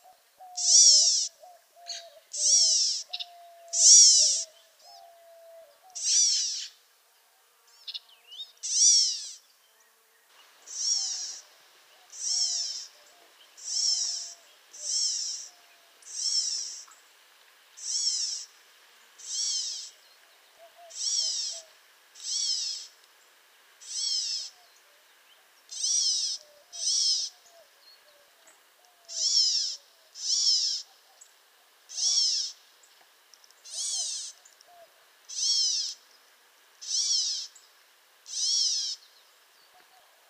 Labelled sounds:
California Gnatcatcher (Polioptila californica)
- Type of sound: call